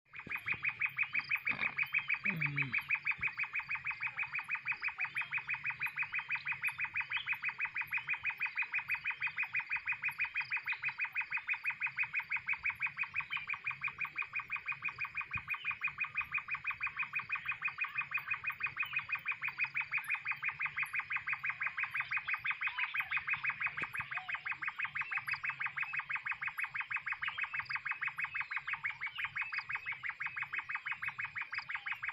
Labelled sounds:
Slender-tailed Nightjar (Caprimulgus clarus)
- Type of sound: song
- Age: adult
- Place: Mandegee farm, oloitoktok, Kenya
- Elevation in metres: 1500
- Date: 2021-02-21 19:02
- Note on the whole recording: bird on top of a euphorbia tree